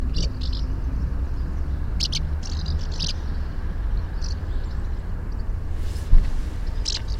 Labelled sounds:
Common House Martin (Delichon urbicum)
- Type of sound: city sounds, flight call
- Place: Paimbœuf, Loire-Atlantique, Pays de la Loire, France
- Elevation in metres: 10
- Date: 2017-06-04 11:00